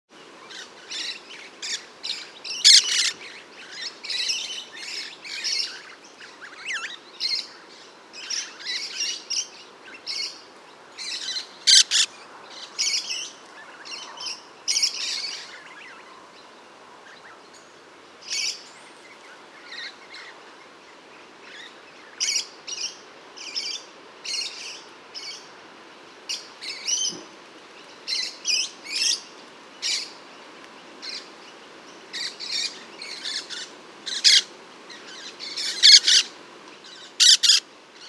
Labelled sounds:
Musk Lorikeet (Glossopsitta concinna)
- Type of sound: call
- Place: Barilla Holiday Park, Cambridge Tas, Australia
- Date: 2012-01-03 16:41